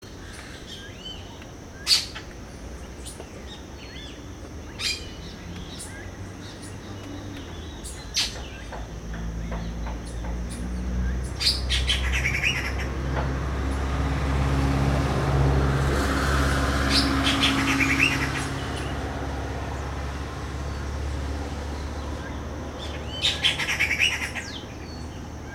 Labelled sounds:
Black-headed Saltator (Saltator atriceps)
- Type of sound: call, song
- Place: Arenal Observatory Lodge, Fortuna, Costa Rica
- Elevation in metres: 260
- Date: 2017-01-14 06:30